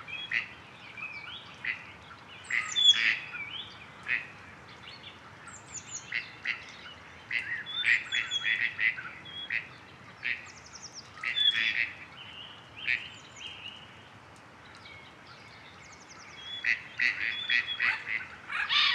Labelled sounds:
Gadwall (Mareca strepera)
- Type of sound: call